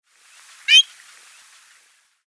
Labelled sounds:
Andean Avocet (Recurvirostra andina)
- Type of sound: song
- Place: Laguna Chaxa, Socaire, Antofogasta, II Region, Chile
- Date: 2001-07-26